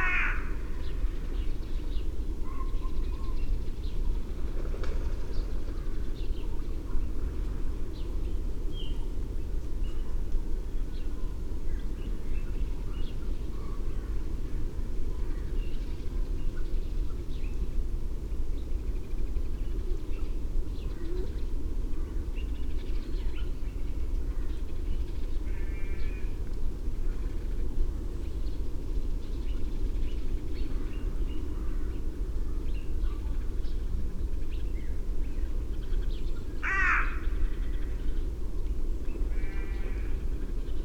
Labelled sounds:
Carrion Crow (Corvus corone)